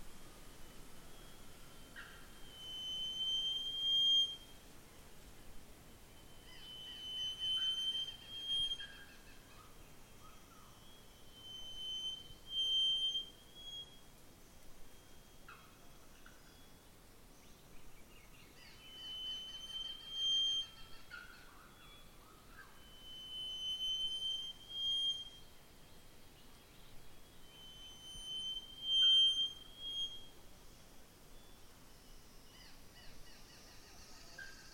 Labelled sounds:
Black-and-gold Cotinga (Lipaugus ater)
- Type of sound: song
- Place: Serra dos Órgãos National Park - RJ, Brazil
- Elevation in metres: 1750
- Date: 2015-11-01 09:00